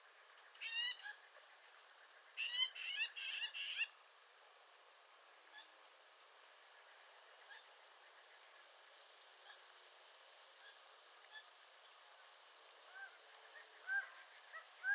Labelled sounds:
Loggerhead Shrike (Lanius ludovicianus)
- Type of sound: call